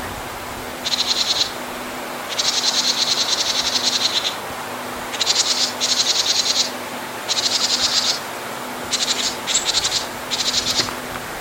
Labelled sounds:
House Wren (Troglodytes aedon)
- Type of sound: call